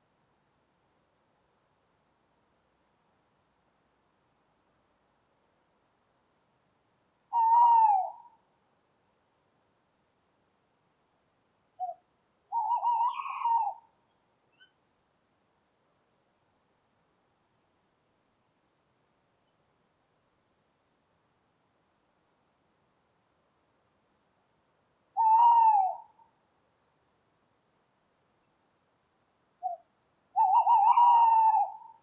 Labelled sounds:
Tawny Owl (Strix aluco)